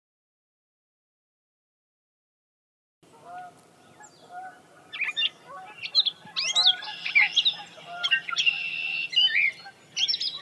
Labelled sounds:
Grey Catbird (Dumetella carolinensis)
- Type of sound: mimicry/imitation, song
- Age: adult
- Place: Watts Flats WMA, Town of Harmony (near Ashville), Chautauqua County, New York, United States
- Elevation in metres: 440
- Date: 2010-05-10 08:00
- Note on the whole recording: Normalized to -3db. High Pass filter at 250hz & Noise Reduction. Background Species: Canada Goose, Red-winged Blackbird